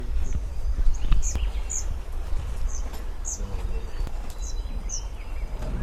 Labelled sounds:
Rufous-tailed Tyrant (Knipolegus poecilurus)
- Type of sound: call
- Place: Alto Nieve, east of Abra Patricia, San Martín, Peru
- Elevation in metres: 1900
- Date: 2006-09-24 07:00
- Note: The best I could do